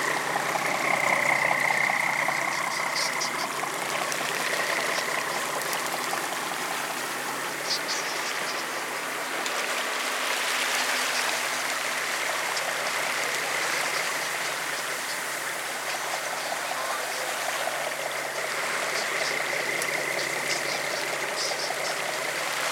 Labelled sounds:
Fluttering Shearwater (Puffinus gavia)
- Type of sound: call